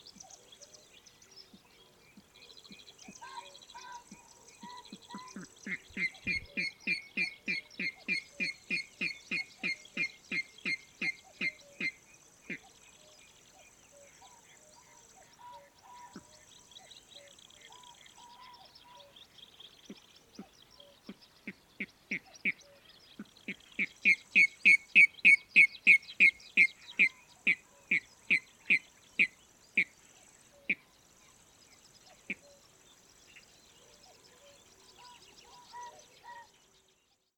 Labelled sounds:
Brown-cheeked Rail (Rallus indicus)
- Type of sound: song